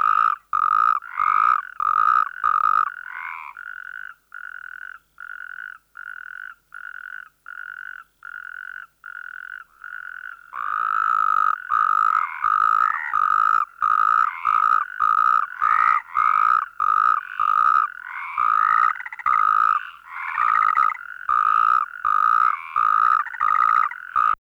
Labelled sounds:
Natterjack Toad (Epidalea calamita)
- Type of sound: advertisement call